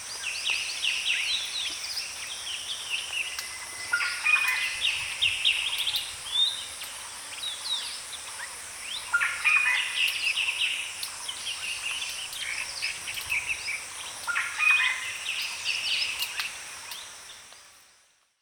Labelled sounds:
Grey Treepie (Dendrocitta formosae)
- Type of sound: song